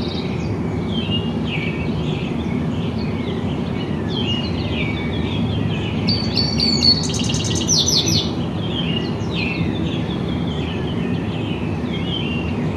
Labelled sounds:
Song Sparrow (Melospiza melodia)
- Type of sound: song